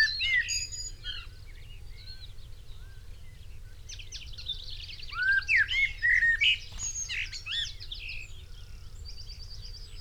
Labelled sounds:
Common Blackbird (Turdus merula)